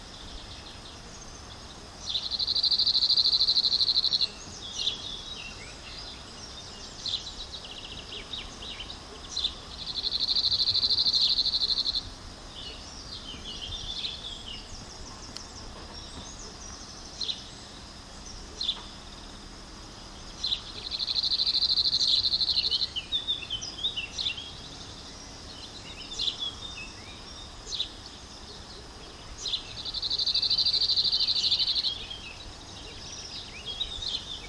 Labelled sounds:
Cirl Bunting (Emberiza cirlus)
- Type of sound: song
- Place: Vila Pouca de Aguiar, Vila Pouca de Aguiar, Vila Real, Portugal
- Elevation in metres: 650
- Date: 2017-06-14 10:00